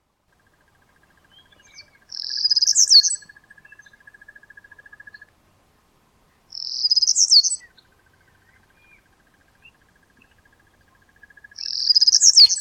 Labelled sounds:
Cinnamon-breasted Bunting (Emberiza tahapisi)
- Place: Kgetlengrivier Local Municipality (near Brakkloof), Bojanala, North West, South Africa
- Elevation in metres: 1300
- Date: 2016-09-11 15:19